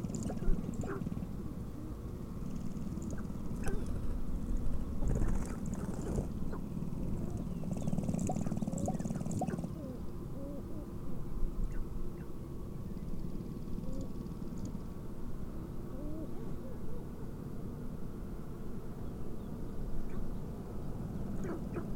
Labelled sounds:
Sharp-tailed Grouse (Tympanuchus phasianellus)